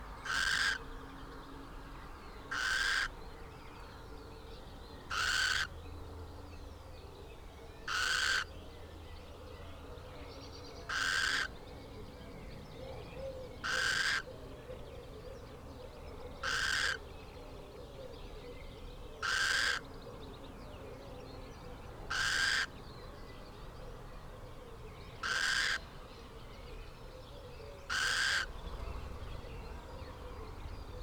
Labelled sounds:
Little Owl (Athene noctua)
- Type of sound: call
- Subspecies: vidalii
- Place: Ryedale District, (near Helperthorpe), North Yorkshire, England, United Kingdom
- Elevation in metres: 70
- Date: 2019-04-19 05:54